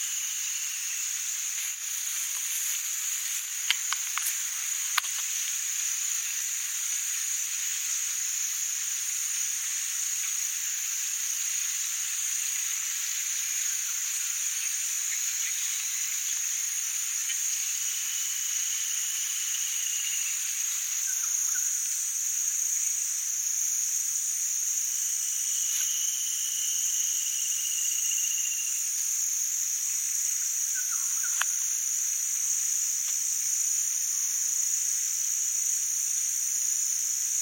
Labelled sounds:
Little Bronze Cuckoo (Chrysococcyx minutillus)
- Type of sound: call